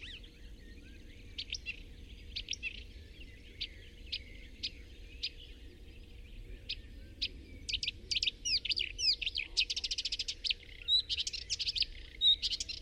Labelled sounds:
Marsh Warbler (Acrocephalus palustris)
- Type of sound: song